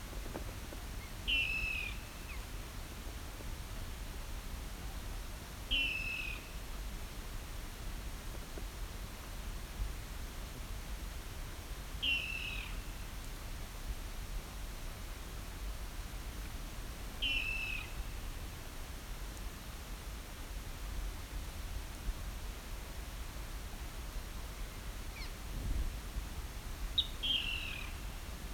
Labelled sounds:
Water Rail (Rallus aquaticus)
- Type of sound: song
- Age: adult
- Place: Espeland øst (near Bergen), Bergen, Vestland, Norway
- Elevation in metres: 20
- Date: 2020-06-07 00:30
- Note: Bird singing by a lake surrunded by grass